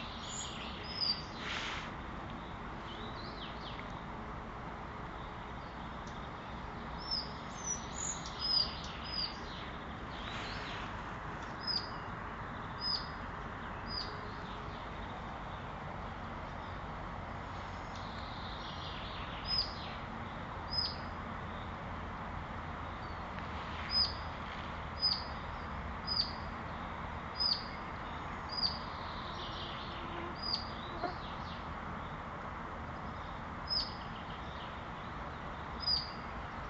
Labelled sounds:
Collared Flycatcher (Ficedula albicollis)